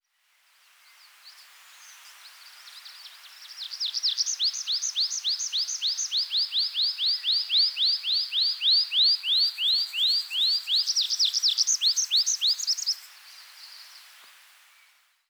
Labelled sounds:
Tree Pipit (Anthus trivialis)
- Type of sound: song
- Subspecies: haringtoni
- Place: Ili-Alatau NP, Karasay District, Almaty Province, Kazakhstan
- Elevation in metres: 2300
- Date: 2023-06-13 10:30